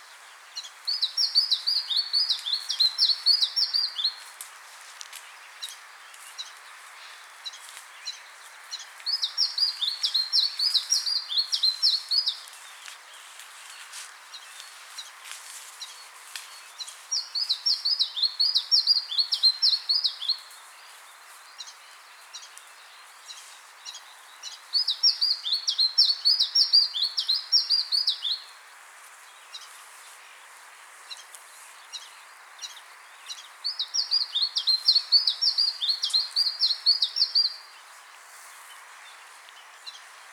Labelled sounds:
Common Chiffchaff (Phylloscopus collybita)
- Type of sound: song